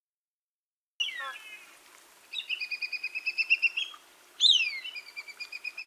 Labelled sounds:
Whistling Kite (Haliastur sphenurus)
- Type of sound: song
- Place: Saint Lawrence, Isaac Regional, Queensland, Australia
- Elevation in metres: 0
- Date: 2019-12-17 06:30